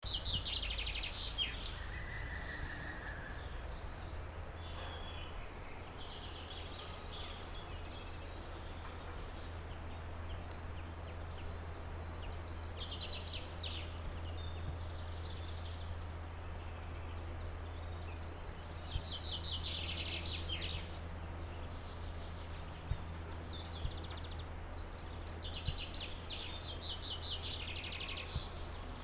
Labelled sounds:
Common Chaffinch (Fringilla coelebs)
- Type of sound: song, subsong
- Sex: male
- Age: adult
- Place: Arudy, Pyrénées-Atlantiques, Nouvelle-Aquitaine, France
- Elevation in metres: 400
- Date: 2020-03-19 07:30
- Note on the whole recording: Two males singing; song with a pyrenean accent; in a wood park (fraxinus excelsior, tilia cordata, quercus pedunculata)